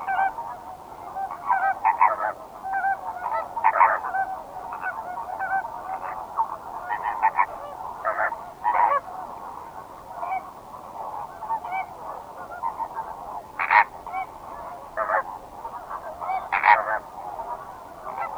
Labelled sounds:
Greater Flamingo (Phoenicopterus roseus)
- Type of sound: call